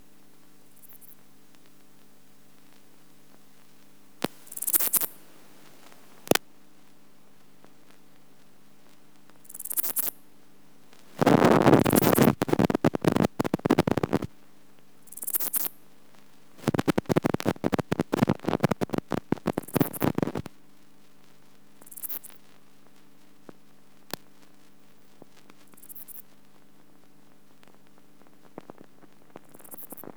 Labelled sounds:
Zapatero's Saddle Bush-cricket (Albarracinia zapaterii)
- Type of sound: calling song
- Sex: male
- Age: adult
- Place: Teruel, above Villaroya de los Pinares, Spain
- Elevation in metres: 1300
- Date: 1980-10-01
- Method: studio recording
- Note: Filename: edza8007_250.wav; light: position-detection lamp; tape no.: R80-6